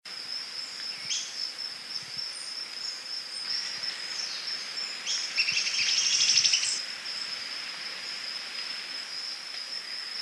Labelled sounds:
Alagoas Tyrannulet (Phylloscartes ceciliae)
- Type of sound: call, song
- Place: Serra do Quengo, Usina Frei Caneca, Jaqueira, Pernambuco, Brazil
- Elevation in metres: 650
- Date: 2003-10-01 8:20
- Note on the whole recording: DCB 457-25, during an agonistic encounter, apparently in a territorial dispute between two males